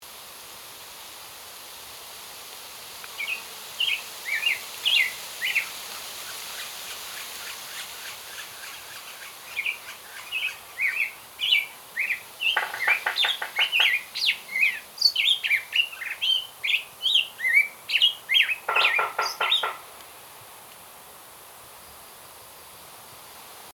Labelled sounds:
Black-headed Grosbeak (Pheucticus melanocephalus)
- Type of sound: song
- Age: adult
- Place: Belfort, Mono County, California, United States
- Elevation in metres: 2800
- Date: 2022-07-01 08:30
- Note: About 5m away in Aspen stand amongst sagebrush steppe